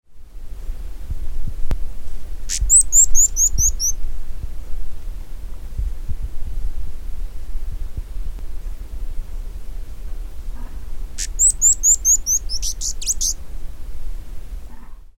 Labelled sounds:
Scaled Metaltail (Metallura aeneocauda)
- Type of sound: call
- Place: Jocha, Marcapata, Cusco, Peru
- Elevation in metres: 3750
- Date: 2008-05-07 8:15
- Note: Original interval between calls 30 s